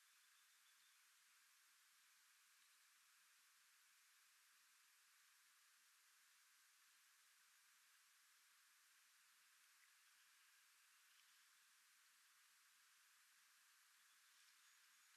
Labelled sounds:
Cassin's Finch (Haemorhous cassinii)
- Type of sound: song